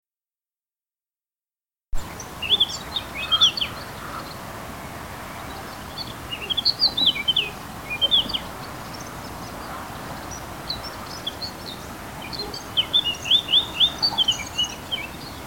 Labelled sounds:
Eurasian Blackcap (Sylvia atricapilla)
- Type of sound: song
- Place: Santa Maria (near Tavira), Tavira, Faro, Portugal
- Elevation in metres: 10
- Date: 2018-05-25 20:32